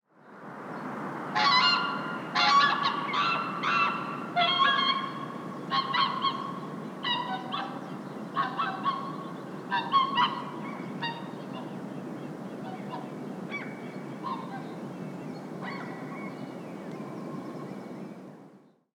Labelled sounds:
Whooper Swan (Cygnus cygnus)
- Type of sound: call
- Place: Storsjödeltat, Ljungdalen Jämtland, Sweden
- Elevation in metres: 550
- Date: 2022-06-02 22:00